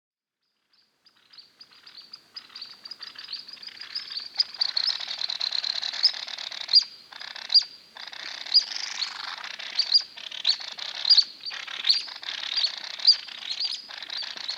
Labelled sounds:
Black-fronted Dotterel (Elseyornis melanops)
- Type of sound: call
- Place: Mount Wood Homestead area, Sturt NP, New South Wales, Australia
- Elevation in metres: 130
- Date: 2020-08-28 02:30
- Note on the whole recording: Several birds calling